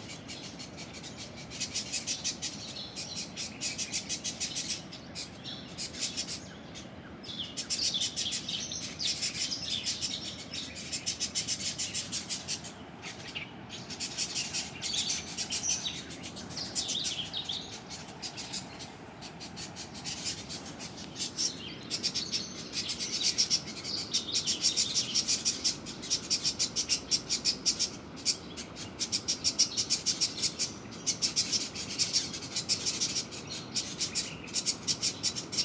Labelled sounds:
Brown Honeyeater (Lichmera indistincta)
- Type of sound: call